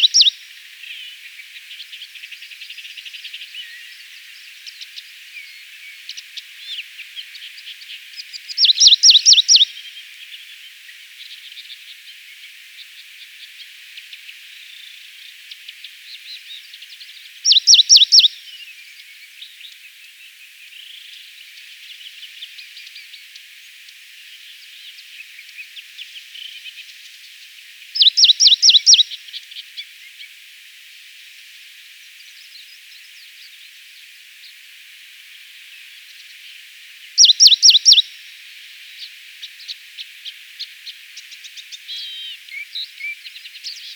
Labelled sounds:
Dusky Warbler (Phylloscopus fuscatus)
- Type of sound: song